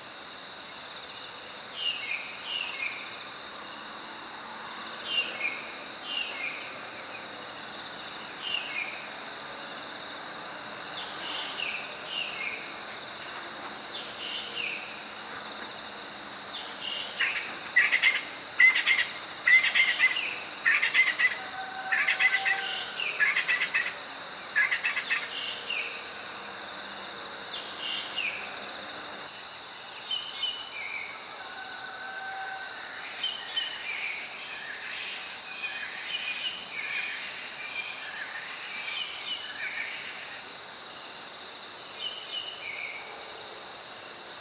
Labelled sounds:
Natal Spurfowl (Pternistis natalensis)
- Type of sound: song